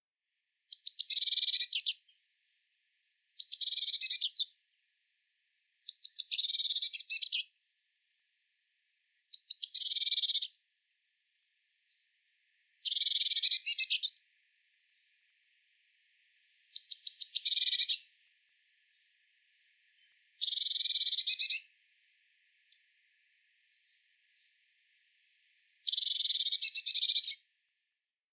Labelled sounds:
Eurasian Blue Tit (Cyanistes caeruleus)
- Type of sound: call
- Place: Essen-Kupferdreh, Ruhrgebiet, Nordrhein-Westfalen, Germany
- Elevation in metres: 100
- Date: 2017-01-27 15:56